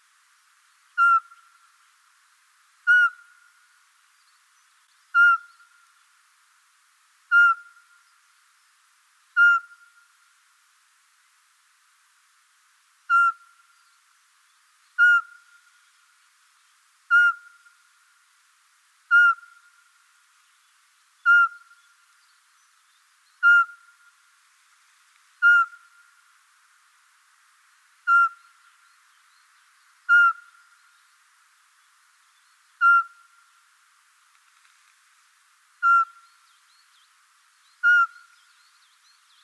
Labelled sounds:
Eurasian Pygmy Owl (Glaucidium passerinum)
- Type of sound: song